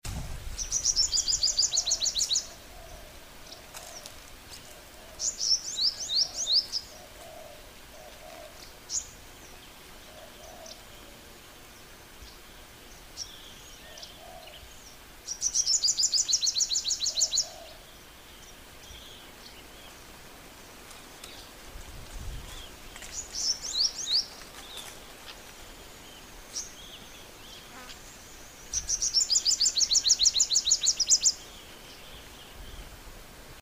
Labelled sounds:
Purple Sunbird (Cinnyris asiaticus)
- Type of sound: call, song
- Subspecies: intermedius
- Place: Western Siem Pang area 1, Cambodia
- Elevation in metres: 73
- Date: 2011-02-15 10:30